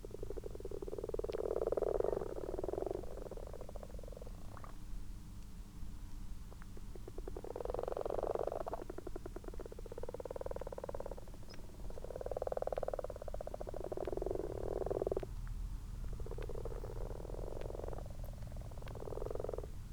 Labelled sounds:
Common Frog (Rana temporaria)
- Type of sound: advertisement call